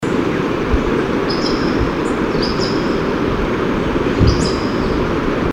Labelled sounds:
Pale-mandibled Aracari (Pteroglossus erythropygius)
- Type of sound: call
- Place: Pichincha: Río Guaycuyacu, Ecuador
- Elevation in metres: 775
- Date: 1991-08-25 11:00